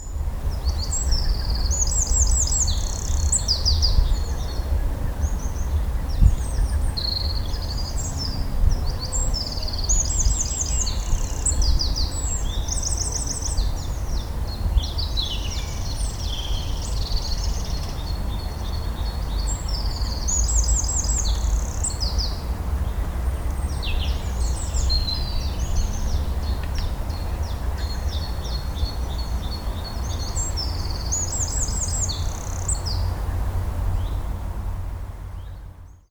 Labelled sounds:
Eurasian Wren (Troglodytes troglodytes)
- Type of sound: call, song
- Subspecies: troglodytes
- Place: Haacht, Vlaams Brabant, Belgium
- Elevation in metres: 10
- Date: 2013-04-20 11:30